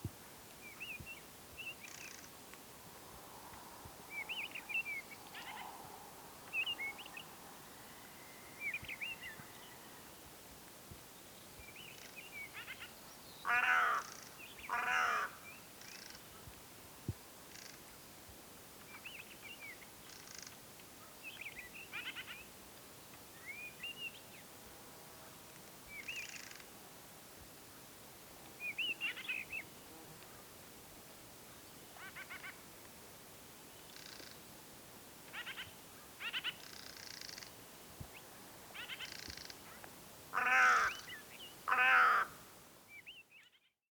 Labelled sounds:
Hooded Crow (Corvus cornix)
- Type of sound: call